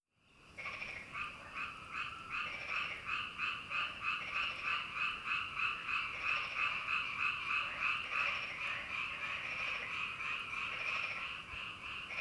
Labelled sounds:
Lemon-Yellow Tree Frog (Hyla savignyi)
- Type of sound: advertisement call
- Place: Uğurcuk, Birecik, Şanlıurfa Province, Turkey
- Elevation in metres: 380
- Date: 2010-04-19 21:00
- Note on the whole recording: High-pass filtered. h2 + internal mics